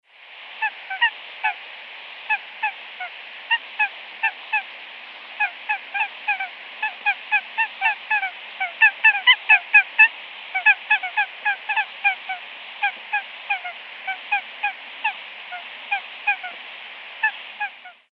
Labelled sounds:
Great Grebe (Podiceps major)
- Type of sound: song
- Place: PN Lago Puelo, Chubut, Argentina